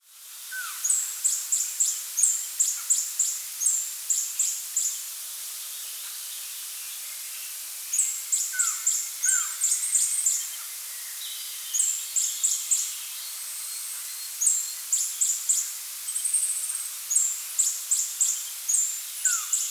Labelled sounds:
Azure-crowned Hummingbird (Saucerottia cyanocephala)
- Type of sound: song
- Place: Santuario Bosque de Niebla, Mexico
- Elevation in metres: 1400
- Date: 2016-04-02 07:15
- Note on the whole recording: Apparently a lek. Two males perched exposed singing incessantly. Habitat: Understory of second growth cloud forest. Code: INVASI2764Amaziliacyanocephalalek_0129